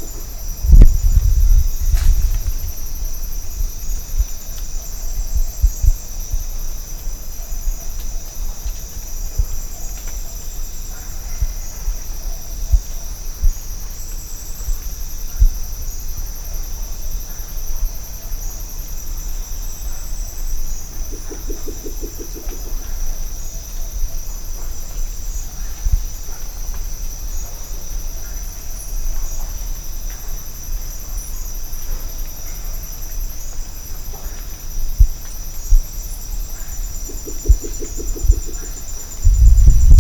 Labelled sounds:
Spectacled Owl (Pulsatrix perspicillata)
- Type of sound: song